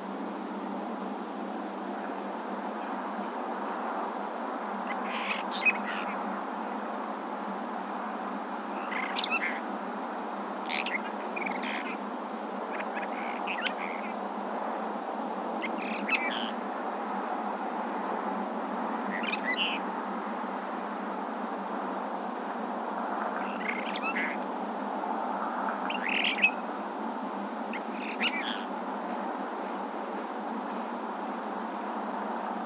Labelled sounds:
Phainopepla (Phainopepla nitens)
- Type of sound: song
- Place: Greasewood County Park, Tucson, Pima County, Arizona, United States
- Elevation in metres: 750
- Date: 2014-01-04 14:15
- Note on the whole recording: Same individual as XC173173, XC173175, and XC173176. Very quiet whisper song from a very close bird (~10m from recordist). Mimicry. Noise below 180 Hz filtered and signal amplified several dB. Habitat is Sonoran desert scrubland